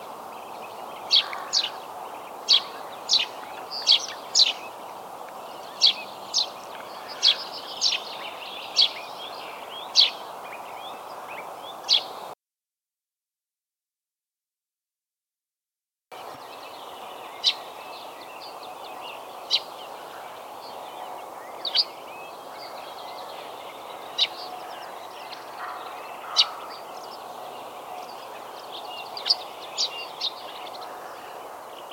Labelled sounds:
Eurasian Tree Sparrow (Passer montanus)
- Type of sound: song